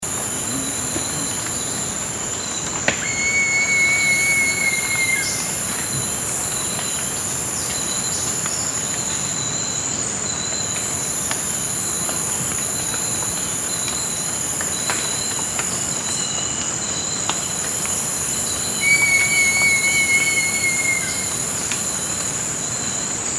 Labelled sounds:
Plumbeous Hawk (Cryptoleucopteryx plumbea)
- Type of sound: song
- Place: Esmeraldas: 1 km SE La Piedra, Ecuador
- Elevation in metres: 450
- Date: 2000-01-05